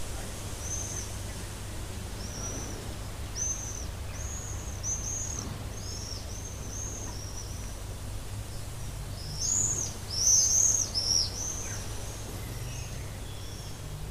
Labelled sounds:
Common Swift (Apus apus)
- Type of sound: flight call
- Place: Roosendaal, Roosendaal, Noord-Brabant, Netherlands
- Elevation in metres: 10
- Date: 2020-05-04 21:00